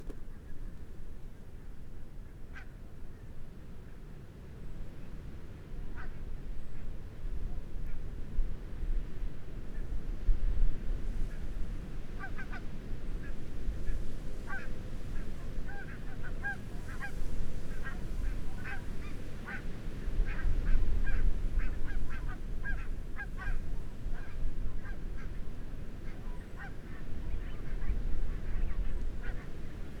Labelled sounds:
Barnacle Goose (Branta leucopsis)
- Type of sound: call, flight call
- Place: Ruthwell, Dumfries and Galloway, Scotland, United Kingdom
- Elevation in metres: 10
- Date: 2022-02-03 07:48